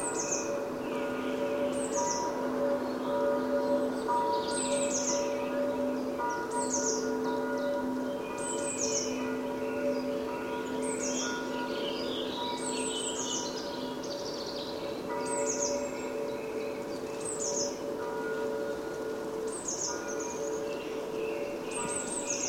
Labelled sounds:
Eurasian Blue Tit (Cyanistes caeruleus)
- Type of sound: call